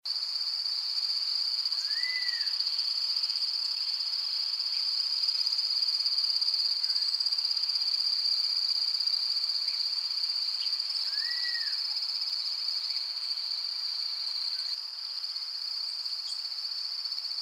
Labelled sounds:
Ochraceous Attila (Attila torridus)
- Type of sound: call
- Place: Buenaventura Reserve, El Oro, Ecuador
- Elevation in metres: 995
- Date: 2004-01-27 07:20
- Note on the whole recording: Response to playback from a bird perched at edge of pasture. Had been giving song prior to playback (and before I started recording). Perched about 7-15m up. The harder 'kew!' at 57 sec and 1:31 is a call note of the Attila